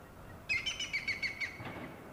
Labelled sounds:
European Green Woodpecker (Picus viridis)
- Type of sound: call
- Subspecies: viridis
- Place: IJsselstein, IJsselstein, Utrecht, Netherlands
- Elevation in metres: 0
- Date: 2020-07-27 08:30